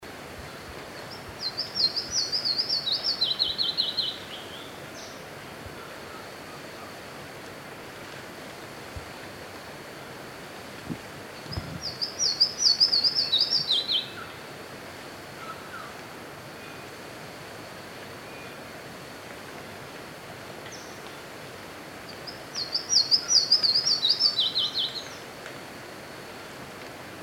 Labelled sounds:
Buff-faced Scrubwren (Aethomyias perspicillatus)
- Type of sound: song
- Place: 'Ambua Lodge', Southern Highlands, Papua New Guinea
- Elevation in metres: 2030
- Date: 2006-12-28 18:37
- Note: After playback. Tape ref. A 435-452